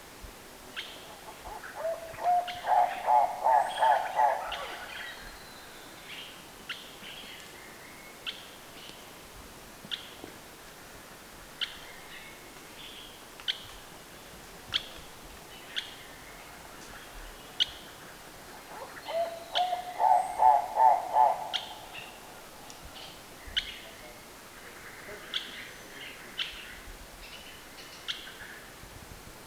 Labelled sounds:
Livingstone's Turaco (Tauraco livingstonii)
- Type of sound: song